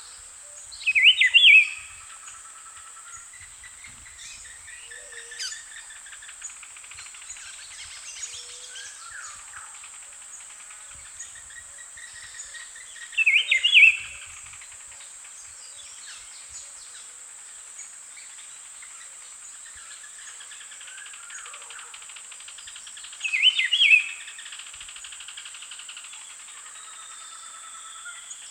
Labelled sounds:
Rufous-browed Peppershrike (Cyclarhis gujanensis)
- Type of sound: song